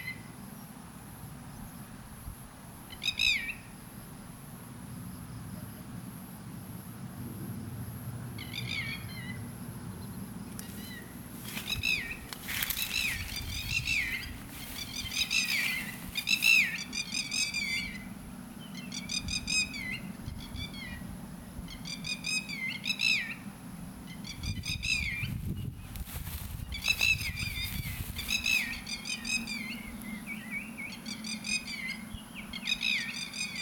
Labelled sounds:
Red-wattled Lapwing (Vanellus indicus)
- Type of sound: call